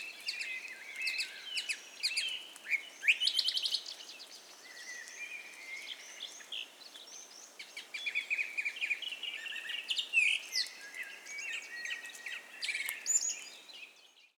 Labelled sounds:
Song Thrush (Turdus philomelos)
- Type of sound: song